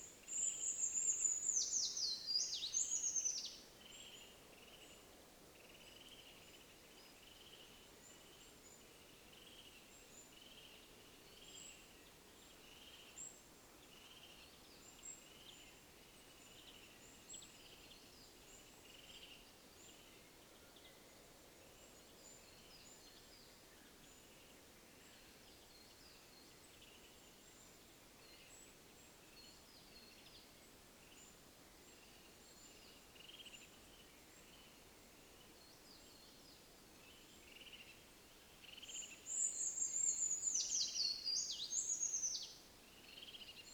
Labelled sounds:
Eurasian Treecreeper (Certhia familiaris)
- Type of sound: song